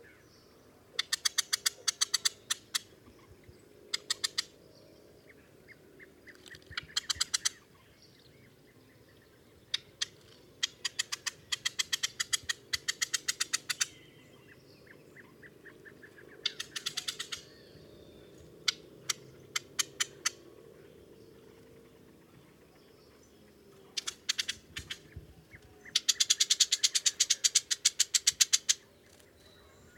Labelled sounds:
Long-billed Wren (Cantorchilus longirostris)
- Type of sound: call